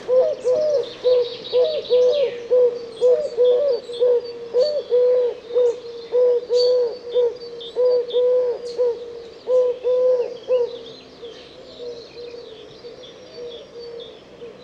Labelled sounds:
Eurasian Collared Dove (Streptopelia decaocto)
- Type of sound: song
- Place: Davron, Yvelines, Île-de-France, France
- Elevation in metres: 110
- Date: 2020-05-02 07:00